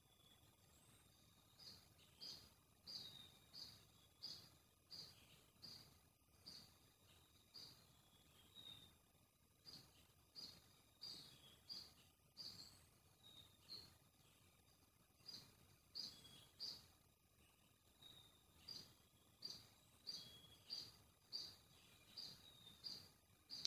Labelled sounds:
Golden-breasted Fruiteater (Pipreola aureopectus)
- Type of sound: call
- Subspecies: decora
- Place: El Dorado ProAves Reserve, Magdalena, Colombia
- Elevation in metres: 1900
- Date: 2016-04-03 16:30
- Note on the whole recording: Male calling/singing---not a vocalization that I was familiar with